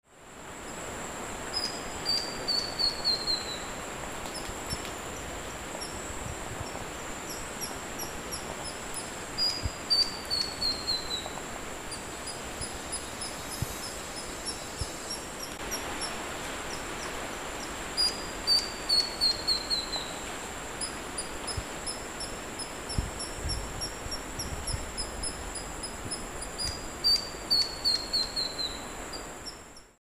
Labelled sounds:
Cinnamon Neopipo (Neopipo cinnamomea)
- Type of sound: song
- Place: camp Aya, Trinité Nature Reserve, French Guiana
- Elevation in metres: 120
- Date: 2009-10-22 09:10